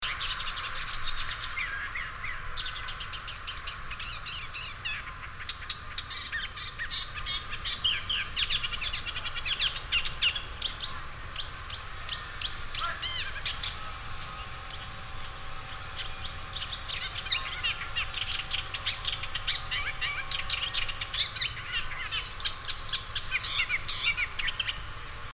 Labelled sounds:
Thick-billed Warbler (Arundinax aedon)
- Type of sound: song
- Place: Harbin (river), Heilongjiang Province, China
- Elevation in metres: 120
- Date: 2012-06-28 08:00
- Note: Filtered to remove noise of traffic and voices. Singing from rank vegetation and small trees near the river. Very shy and only seen poorly